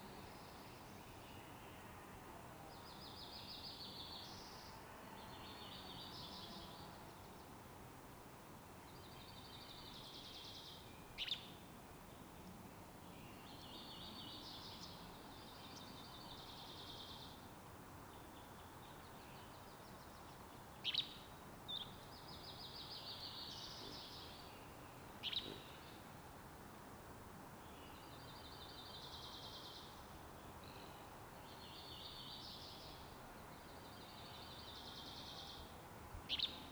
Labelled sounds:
American Grey Flycatcher (Empidonax wrightii)
- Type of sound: call